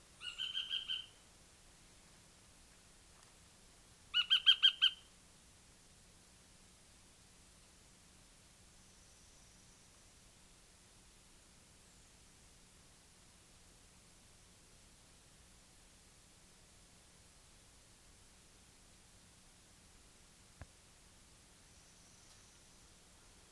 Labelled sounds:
Narino Tapaculo (Scytalopus vicinior)
- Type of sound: call
- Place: Reserva Natural Cerro El Ingles, Valle del Cauca, Colombia
- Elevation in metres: 2100
- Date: 2011-03-14 07:45
- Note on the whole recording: Ref: OHM71B. Un individuo en interior de bosque, a 20m del mic. Bosque montano. Camino hacia La Florida. Vocalización Natural. Grabaciones junto con Diego Gomez Hoyos